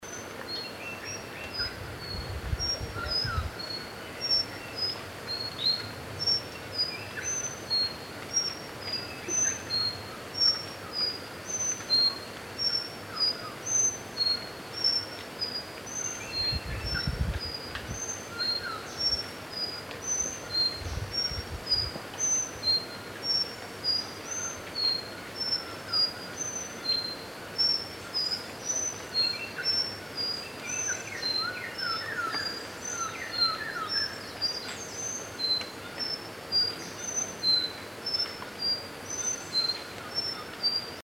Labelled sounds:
Friendly Fantail (Rhipidura albolimbata)
- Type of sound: song
- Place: 'Ambua Lodge', Southern Highlands, Papua New Guinea
- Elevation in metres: 2030
- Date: 2008-12-28 18:30
- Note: Seen well. Tape ref. A 364-375